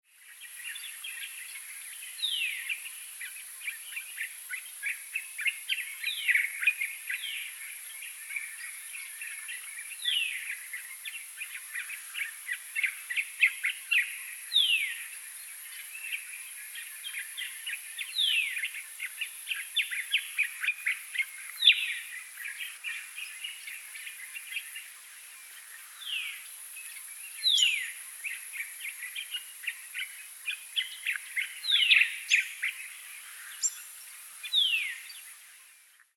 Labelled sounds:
Waller's Starling (Onychognathus walleri)
- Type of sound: call
- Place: Mubwindi trail, Ruhija, Bwindi Impenetrable Forest, Uganda
- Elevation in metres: 2200
- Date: 2015-02-27 07:53